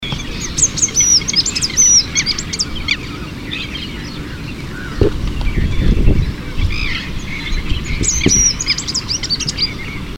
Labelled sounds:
Purple-rumped Sunbird (Leptocoma zeylonica)
- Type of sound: song
- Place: Vansda National Park (near Sadad Devi), Dang, Gujarat, India
- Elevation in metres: 170
- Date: 2013-04-20 10:30